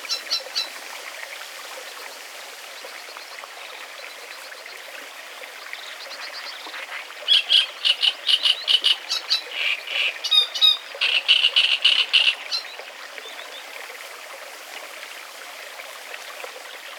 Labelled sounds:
Great Reed Warbler (Acrocephalus arundinaceus)
- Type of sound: song